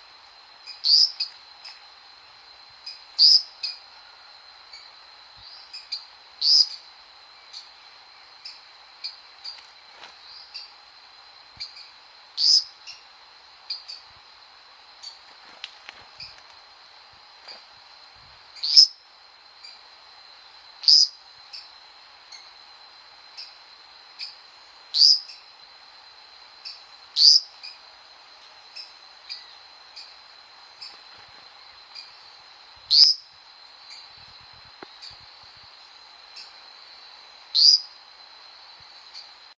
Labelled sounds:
Yellow-olive Flatbill (Tolmomyias sulphurescens)
- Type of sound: call